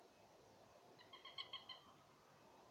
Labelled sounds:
Common Moorhen (Gallinula chloropus)
- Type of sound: call, flight call, nocturnal flight call
- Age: adult
- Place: Leeuwarden, Leeuwarden, Friesland, Netherlands
- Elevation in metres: 0
- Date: 2020-11-07 5:38
- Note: high-pass filter: 1200Hz 6dB